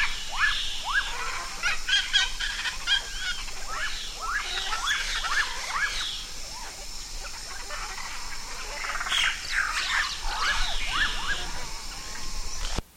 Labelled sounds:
Yellow-rumped Cacique (Cacicus cela)
- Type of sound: song